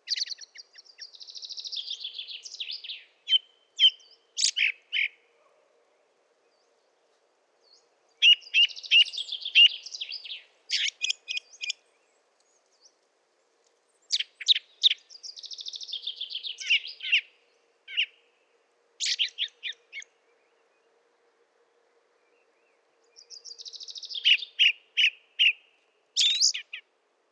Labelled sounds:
Ring Ouzel (Turdus torquatus)
- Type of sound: song